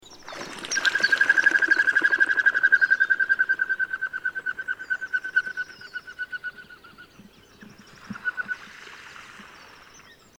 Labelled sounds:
Common Goldeneye (Bucephala clangula)
- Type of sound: flight call, wing noise
- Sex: female, male
- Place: Noteć Forest (near Chlebowo), Wielkopolskie Voivodeship, Poland
- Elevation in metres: 70
- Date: 2014-04-12 08:00
- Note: habitat: swamp, old peat mine holes filled up with water, surrounded by temperate coniferous forest behaviour: pair of birds, alarmed by my presence, flew 50 meters away same birds as in XC173917